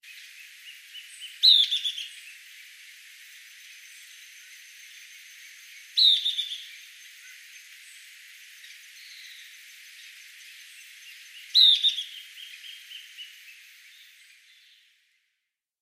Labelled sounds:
Euler's Flycatcher (Lathrotriccus euleri)
- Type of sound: call
- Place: Reserva Ecológica de Guapi Açu (REGUA), RJ, Brazil
- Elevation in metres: 300
- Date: 2015-10-10 08:00